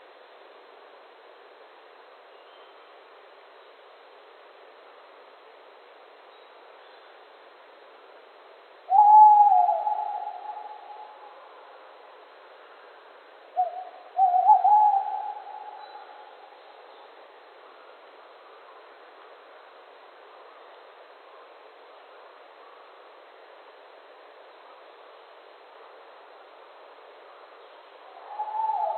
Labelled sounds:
Tawny Owl (Strix aluco)